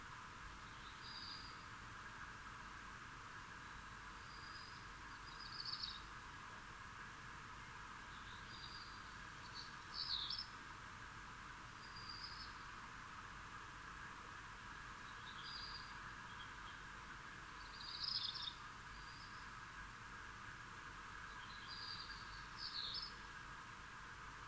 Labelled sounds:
Black Redstart (Phoenicurus ochruros)
- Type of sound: call
- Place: Oviedo, Asturias, Principado de Asturias, Spain
- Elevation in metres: 400
- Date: 2020-03-29 06:00